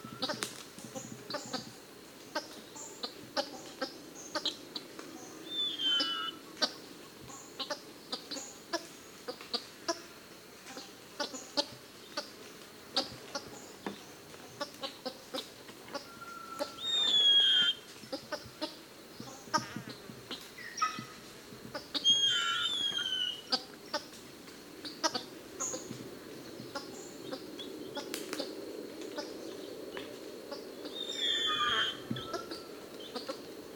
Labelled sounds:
Ocellated Turkey (Meleagris ocellata)
- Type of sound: call
- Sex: female
- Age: juvenile
- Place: Calakmul, Campeche, Mexico
- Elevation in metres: 240
- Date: 2016-08-17 14:30
- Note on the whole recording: Calls from flock including numerous juvenile birds